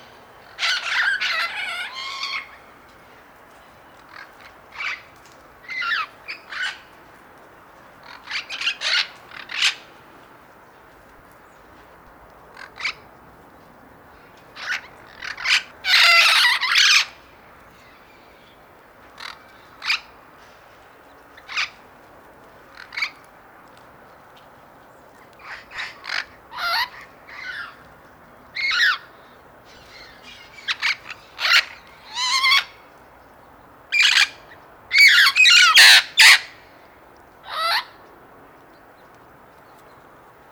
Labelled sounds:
Lilac-crowned Amazon (Amazona finschi)
- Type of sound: call